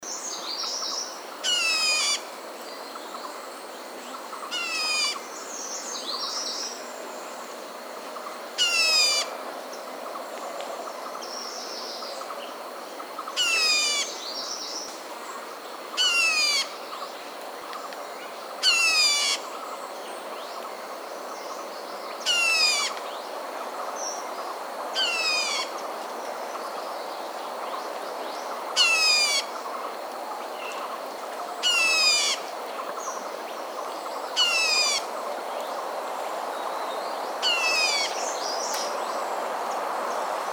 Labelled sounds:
Black Bulbul (Hypsipetes leucocephalus)
- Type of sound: call
- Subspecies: concolor
- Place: east of Ho Tuyen Lam Lake, Dalat Plateau, Lam Ha District, Lâm Đồng, Vietnam
- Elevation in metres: 1500
- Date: 2014-03-04 16:02